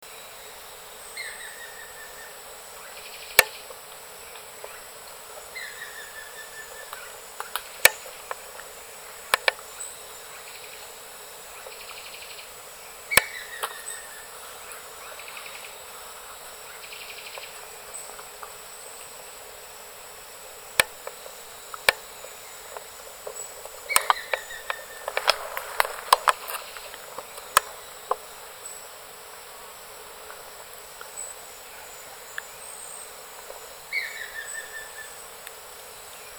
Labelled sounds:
Brownish Twistwing (Cnipodectes subbrunneus)
- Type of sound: call
- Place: Purus River, Boca do Acre, State of Amazonas, Brazil
- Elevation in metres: 150
- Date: 2016-05-21 06:30
- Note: FCF01659 - Fonoteca Casa da Floresta